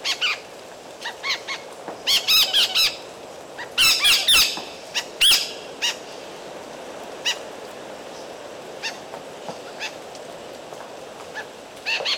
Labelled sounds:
Southern White-crowned Shrike (Eurocephalus anguitimens)